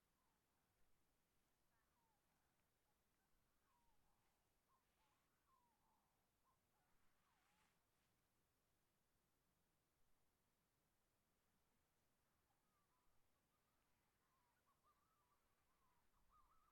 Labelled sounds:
Manx Shearwater (Puffinus puffinus)